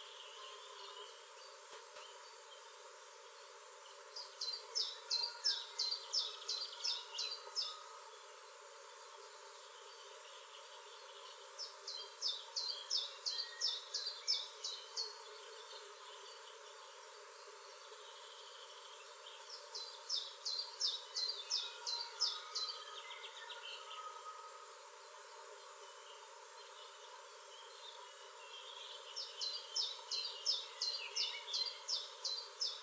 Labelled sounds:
Common Chiffchaff (Phylloscopus collybita)
- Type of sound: song